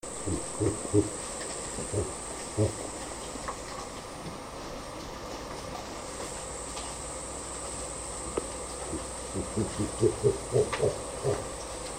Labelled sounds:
Southern Cassowary (Casuarius casuarius)
- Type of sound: alarm call
- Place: Kuranda, Mareeba Shire, Queensland, Australia
- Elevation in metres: 340
- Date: 2018-04-02 09:00
- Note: The male was with his 3 chicks 7 month old when the female appeared and they became quite antagonistic to each other, she followed him and he ran off grunting loudly. This will be a prelude to mating in a month or so